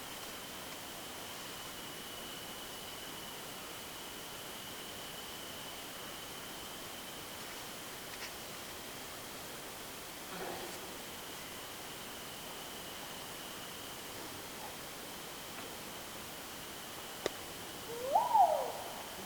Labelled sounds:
African Wood Owl (Strix woodfordii)
- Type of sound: call